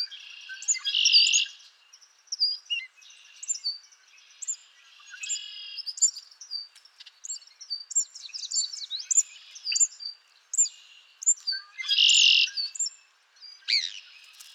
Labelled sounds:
Grey Catbird (Dumetella carolinensis)